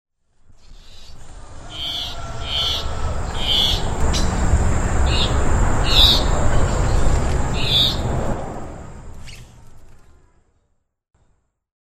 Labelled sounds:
Chivi Vireo (Vireo chivi)
- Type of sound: call, , agonistic calls
- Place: Presidente Figueiredo, Amazonas, Brazil
- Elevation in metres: 50
- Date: 2010-07-24 18:00